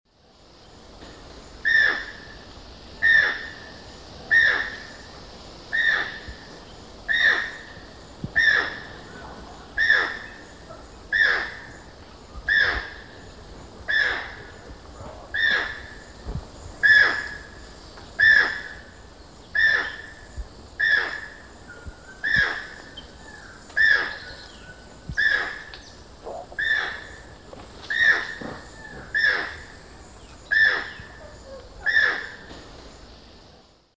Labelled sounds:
Channel-billed Toucan (Ramphastos vitellinus)
- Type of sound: call, song, calls or song
- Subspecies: culminatus
- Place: Orellana: 'Tiputini Biodiversity Station', Ecuador
- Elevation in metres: 235